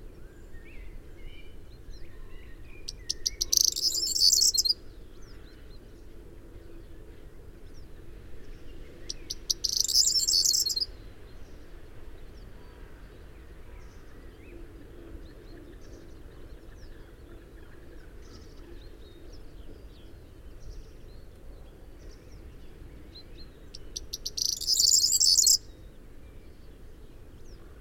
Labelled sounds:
Corn Bunting (Emberiza calandra)
- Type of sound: song